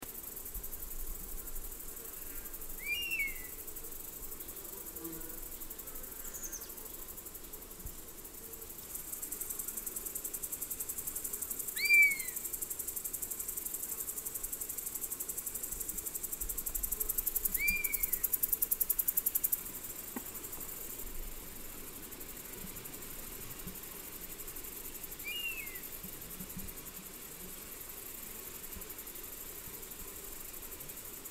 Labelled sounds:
European Honey Buzzard (Pernis apivorus)
- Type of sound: flight call
- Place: Bocchigliero, Province of Cosenza, Calabria, Italy
- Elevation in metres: 950
- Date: 2013-07-15 08:41